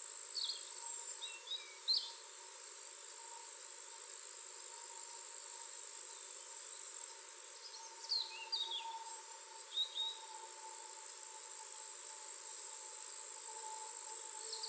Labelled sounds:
European Robin (Erithacus rubecula)
- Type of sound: song